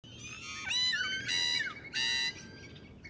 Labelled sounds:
Great-tailed Grackle (Quiscalus mexicanus)
- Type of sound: call
- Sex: male
- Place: Res. Santa Monica (Bulevar), San Pedro Sula, Departamento de Cortés, Honduras
- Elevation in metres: 80
- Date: 2017-12-08 17:00